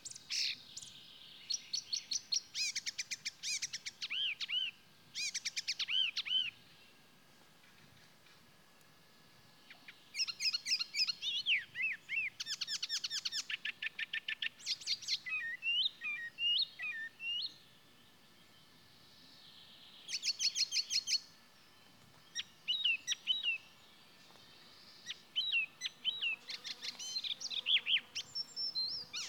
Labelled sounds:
Icterine Warbler (Hippolais icterina)
- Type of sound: song